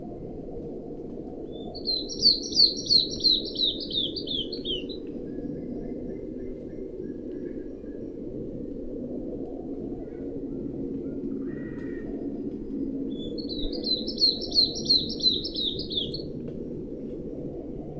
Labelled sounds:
Spot-backed Antbird (Hylophylax naevius)
- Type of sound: song
- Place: Tapirapé Aquirí National Forest, Brazil
- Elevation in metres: 220
- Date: 2021-08-09 08:00